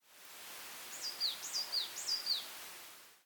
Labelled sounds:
Coal Tit (Periparus ater)
- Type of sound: song
- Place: Verrayes (near Lauzon), Valle d'Aosta, Valle d'Aosta, Italy
- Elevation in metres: 1500
- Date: 2021-01-31 09:18